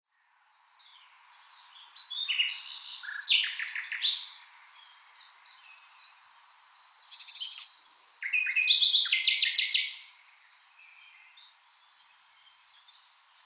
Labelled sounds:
Common Nightingale (Luscinia megarhynchos)
- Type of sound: song
- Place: Nieuwe Scheveningse Bosjes, Den Haag, ZH, Netherlands
- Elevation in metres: 7
- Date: 2010-05-14 06:00
- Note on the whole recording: Recorded in mono with Sony Cybershot DSC-S600 [Badhuisweg achter koffietent 52.106, 4.295]